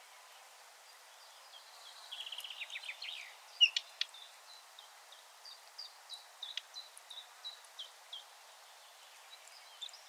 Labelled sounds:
Whinchat (Saxicola rubetra)
- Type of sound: alarm call